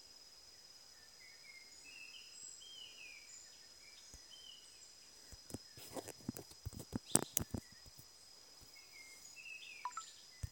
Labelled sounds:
Orange Ground Thrush (Geokichla gurneyi)
- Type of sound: call